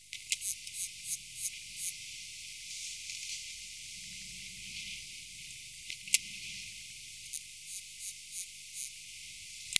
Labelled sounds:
Ornate Bright Bush-cricket (Poecilimon ornatus)
- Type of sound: km west of Postoina ? calling song
- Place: Podnanos, Slovenia
- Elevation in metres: 20
- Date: 1979-07-22